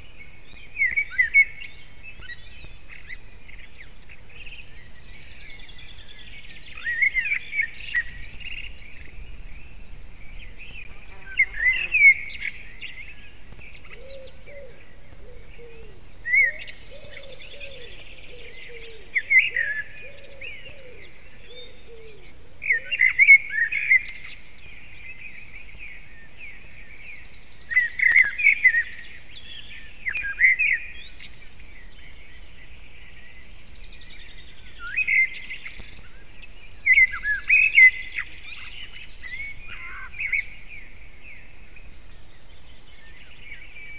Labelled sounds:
Common Blackbird (Turdus merula)